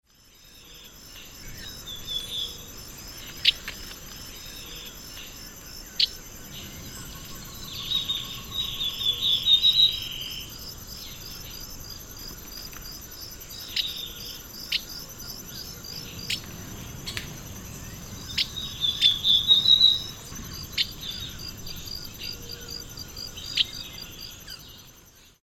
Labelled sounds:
Grey-and-gold Warbler (Myiothlypis fraseri)
- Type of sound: calls, song
- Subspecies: ochraceicrista
- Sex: female, male
- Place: Guayas: La Rinconada, Ecuador
- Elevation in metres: 170
- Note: Moore et al. 2013: Bird Sounds of Ecuador DVD Calls (of a female?) and song of a male. Edited